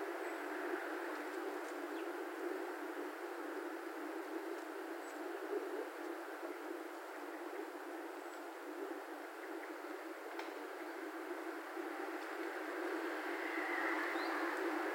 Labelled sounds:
Common Blackbird (Turdus merula)
- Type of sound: call